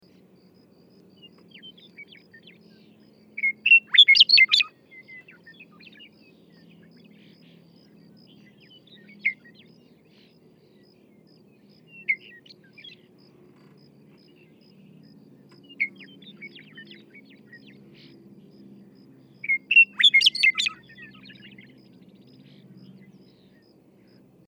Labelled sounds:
Western Meadowlark (Sturnella neglecta)
- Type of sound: song
- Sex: male
- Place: Deer Creek Hills Preserve, Sacramento County, California, United States
- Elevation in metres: 110
- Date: 2023-06-09 07:27